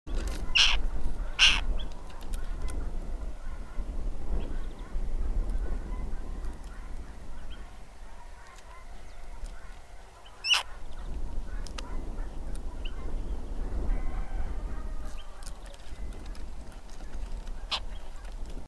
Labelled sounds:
Black-winged Kite (Elanus caeruleus)
- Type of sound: call, flight call
- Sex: female, male
- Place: espartinas, sevilla, andalucía, Spain
- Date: 2017-01-07